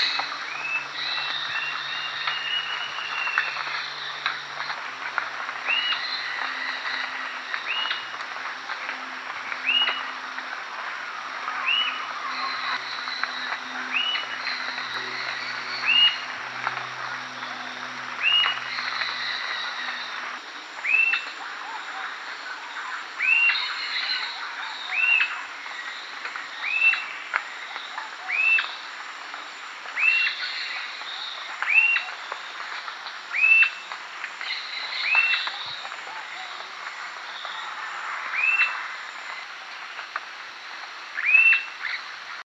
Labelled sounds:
Bluish-fronted Jacamar (Galbula cyanescens)